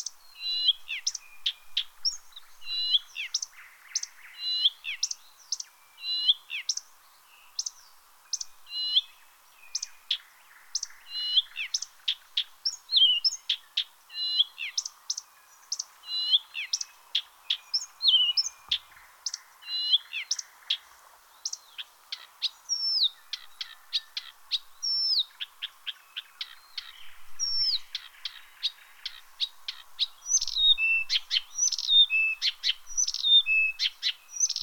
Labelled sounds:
Blyth's Reed Warbler (Acrocephalus dumetorum)